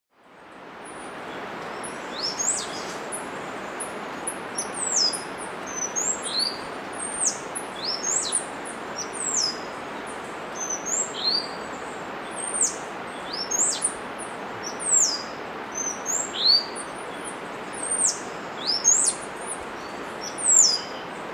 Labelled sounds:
Grey-browed Brushfinch (Arremon assimilis)
- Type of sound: song
- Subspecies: assimilis
- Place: Napo: Guango Lodge', Ecuador
- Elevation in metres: 2700